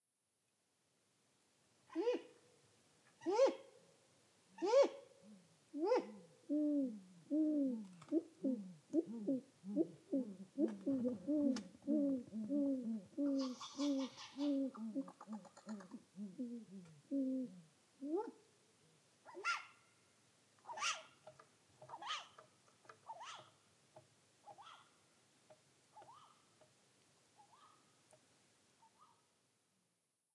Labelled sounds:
Great Grey Owl (Strix nebulosa)
- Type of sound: alarm call, call
- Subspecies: nebulosa
- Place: Unorganized Yukon, Yukon, Yukon, Canada
- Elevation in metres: 360
- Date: 2019-05-10 22:45
- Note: What seems to me to be interactive or agonistic vocalizations among a family of owls. Harsh calls and bill snapping at 0:13. The recording was high pass filtered at 100hz and noise reduction was used to drop the background a few db